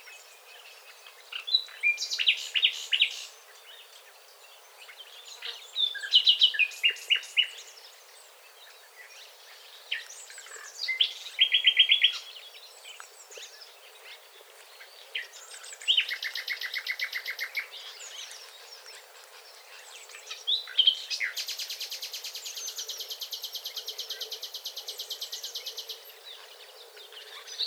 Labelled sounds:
Common Nightingale (Luscinia megarhynchos)
- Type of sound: song